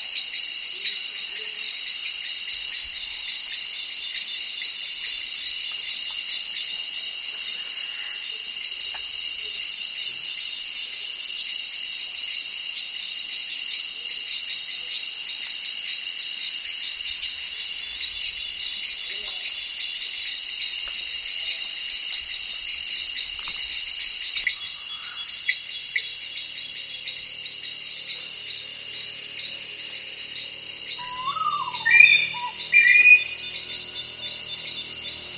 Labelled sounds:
Dusky Megapode (Megapodius freycinet)
- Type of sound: song